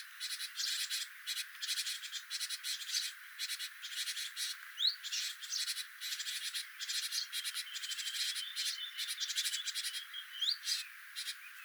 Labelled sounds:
Great Tit (Parus major)
- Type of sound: alarm call